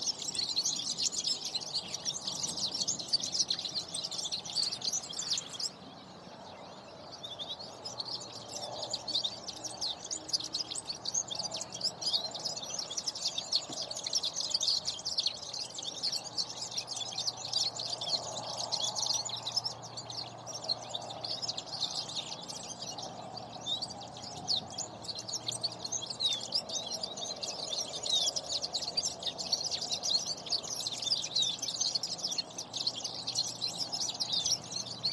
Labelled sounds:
Cape Canary (Serinus canicollis)
- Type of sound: call